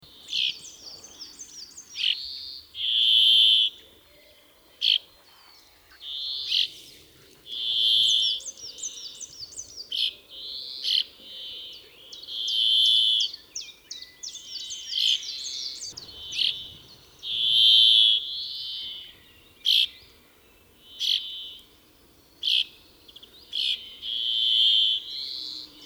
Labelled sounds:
Brambling (Fringilla montifringilla)
- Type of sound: song
- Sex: female, male
- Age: adult
- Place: Stange, Hedmark, Norway
- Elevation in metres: 150
- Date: 2020-05-02 14:58